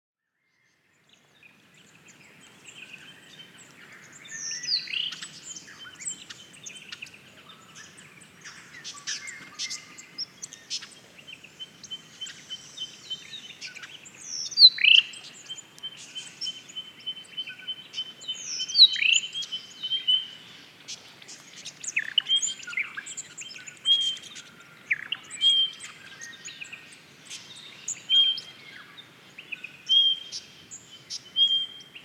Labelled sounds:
Brown Thornbill (Acanthiza pusilla)
- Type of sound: call, song
- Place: Mummel Gulf National Park, New South Wales, Australia
- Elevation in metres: 1200
- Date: 2020-06-25 08:30